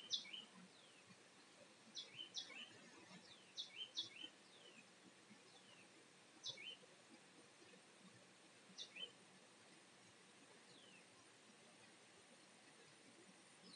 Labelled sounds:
Common Tailorbird (Orthotomus sutorius)
- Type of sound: song